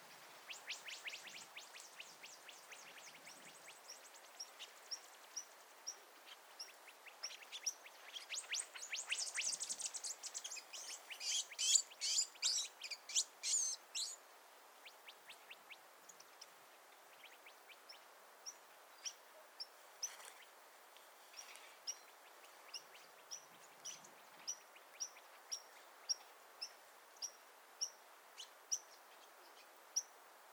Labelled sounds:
Plain-tailed Warbling Finch (Microspingus alticola)
- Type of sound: call